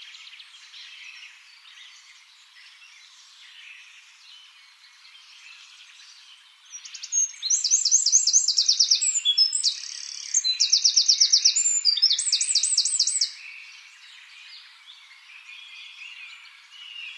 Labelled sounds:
Eurasian Wren (Troglodytes troglodytes)
- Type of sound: song